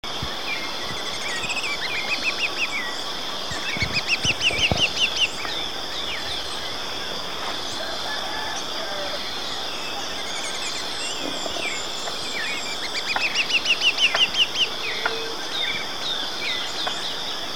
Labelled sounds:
Yellow-cheeked Becard (Pachyramphus xanthogenys)
- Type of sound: song?
- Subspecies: xanthogenys
- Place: near Alto Dorado, Rio San Francisco drainage, Cajamarca, Peru
- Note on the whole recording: often considered separate species: Yellow-cheeked Becard. score for simplest version of song, sometimes preceded by other vocs. precedes xc10996